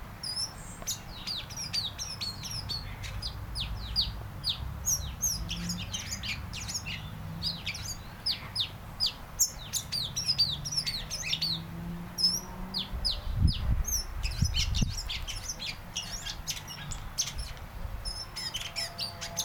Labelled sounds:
Malachite Sunbird (Nectarinia famosa)
- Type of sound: song